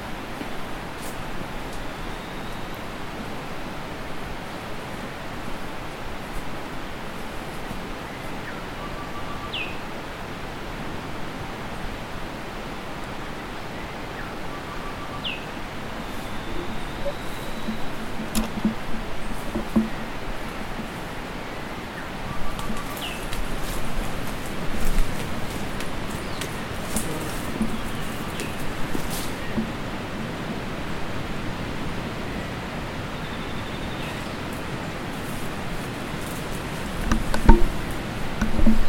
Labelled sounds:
Antioquia Wren (Thryophilus sernai)
- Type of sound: song